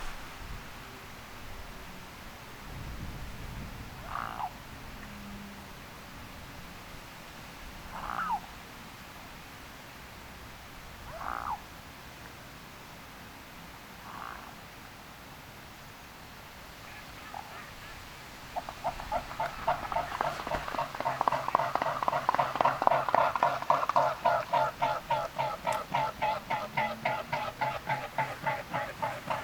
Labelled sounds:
Mute Swan (Cygnus olor)
- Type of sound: call
- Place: RSPB Otmoor -- First Screen, Oxfordshire, England, United Kingdom
- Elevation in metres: 60
- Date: 2021-10-24 15:15
- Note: Bird on a pond surrounded by reedbeds. No edits